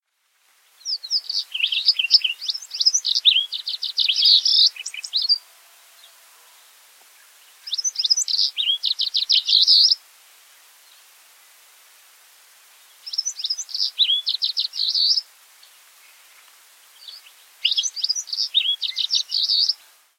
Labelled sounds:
Brimstone Canary (Crithagra sulphurata)
- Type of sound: song
- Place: Kowie River valley, Bathurst District, Eastern Cape, South Africa
- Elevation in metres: 110
- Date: 2021-05-22 07:24